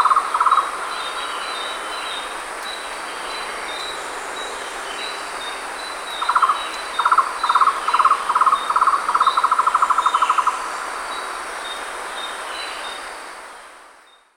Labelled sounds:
Flame-fronted Barbet (Psilopogon armillaris)
- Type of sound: song